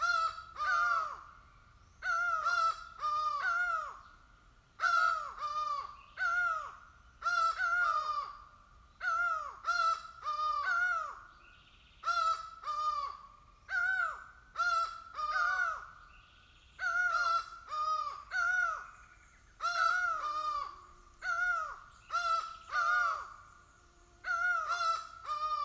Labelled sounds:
Laughing Falcon (Herpetotheres cachinnans)
- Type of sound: duet